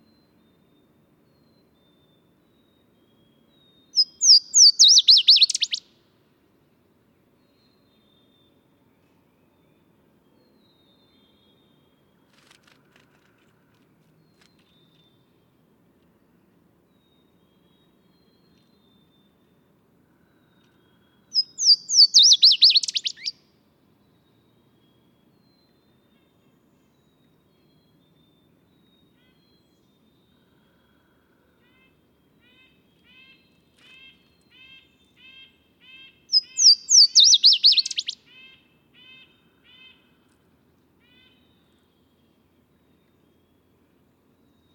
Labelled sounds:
Louisiana Waterthrush (Parkesia motacilla)
- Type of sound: song